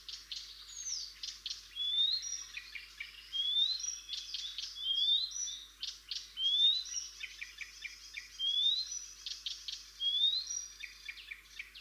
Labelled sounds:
Blyth's Reed Warbler (Acrocephalus dumetorum)
- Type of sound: song